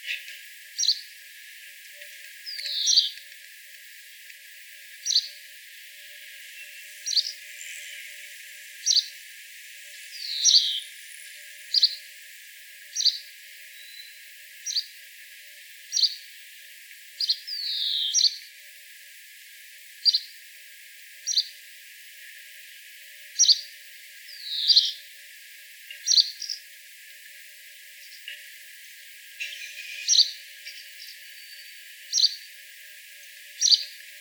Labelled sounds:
European Greenfinch (Chloris chloris)
- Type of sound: song